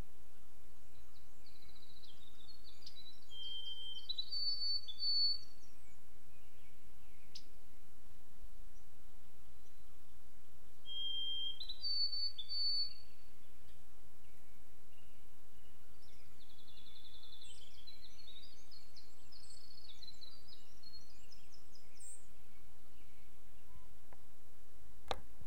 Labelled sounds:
White-throated Sparrow (Zonotrichia albicollis)
- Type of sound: song